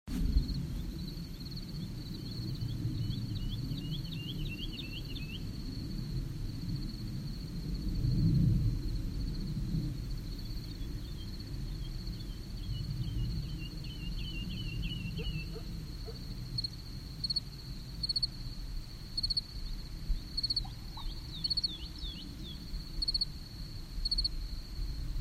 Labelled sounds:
Woodlark (Lullula arborea)
- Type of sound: song
- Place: Razëm, Rrethi i Malësisë së Madhe, Qarku i Shkodrës, Albania
- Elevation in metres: 1100
- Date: 2023-05-25 22:00